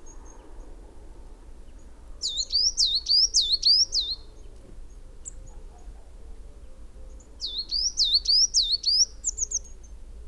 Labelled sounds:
Coal Tit (Periparus ater)
- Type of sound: song